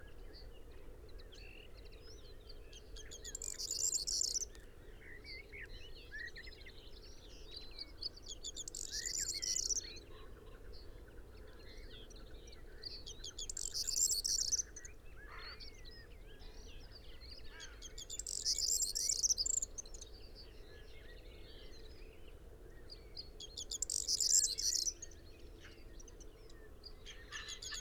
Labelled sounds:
Corn Bunting (Emberiza calandra)
- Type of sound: song
- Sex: male
- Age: adult
- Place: Ryedale District (near West Lutton), North Yorkshire, England, United Kingdom
- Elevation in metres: 100
- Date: 2021-04-04 07:12